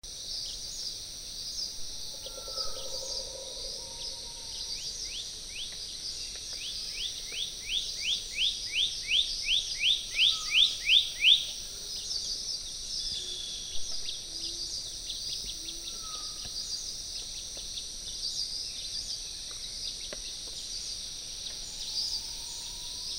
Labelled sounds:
Rufous Paradise Flycatcher (Terpsiphone cinnamomea)
- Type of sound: song
- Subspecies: cinnamomea
- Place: PICOP, Bislig, Mindanao, Philippines
- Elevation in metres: 160
- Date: 2001-02-10 06:47
- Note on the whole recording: Same individual as previous